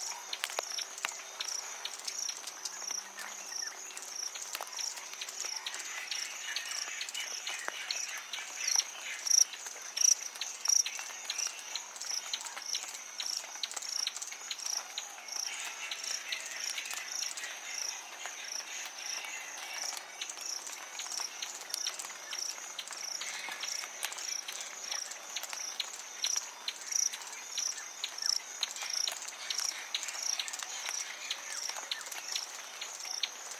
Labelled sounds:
Grey-backed Camaroptera (Camaroptera brevicaudata)
- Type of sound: call